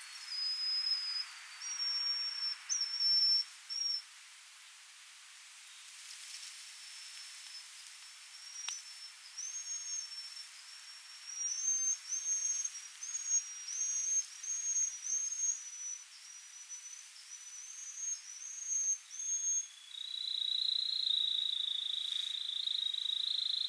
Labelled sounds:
Yellow-bellied Bush Warbler (Horornis acanthizoides)